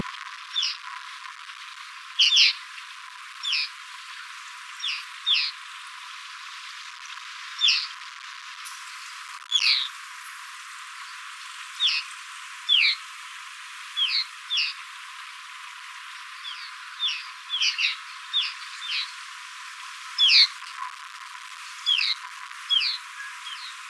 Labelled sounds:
South African Cliff Swallow (Petrochelidon spilodera)
- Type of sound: flight call
- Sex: female, male
- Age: adult
- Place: City of Matlosana (near Klerksdorp), Southern DC, North West, South Africa
- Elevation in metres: 1300
- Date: 2020-08-08 15:30
- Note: Birds flying in under culvert along road. Back at breeding site fairly early. Much wind noise